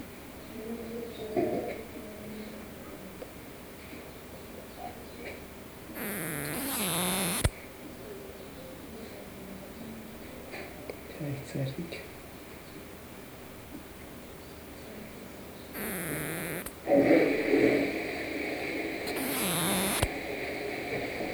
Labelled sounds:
Poecilimon pulcher
- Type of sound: calling song